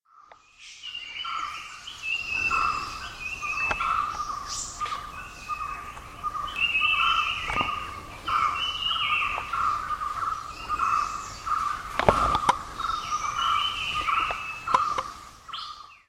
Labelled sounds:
White-cheeked Barbet (Psilopogon viridis)
- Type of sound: song
- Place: Salim Ali Bird Sanctuary, Thattakkad, Ernakulam, India
- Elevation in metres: 800
- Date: 2009-12-10 08:00